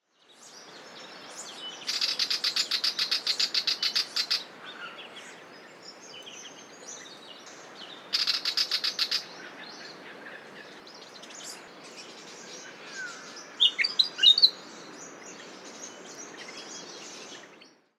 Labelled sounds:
Willie Wagtail (Rhipidura leucophrys)
- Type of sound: call, song
- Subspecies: leucophrys
- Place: Cheynes Beach Caravan Park, Western Australia, Australia
- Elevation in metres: 30
- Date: 2017-07-26 07:30